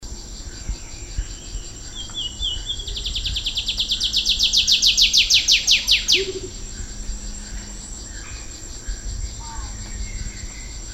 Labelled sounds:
Buff-rumped Warbler (Myiothlypis fulvicauda)
- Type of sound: song
- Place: La Selva Biological Station, Sarapiqui, Heredia, Costa Rica
- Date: 2009-07-08 5:57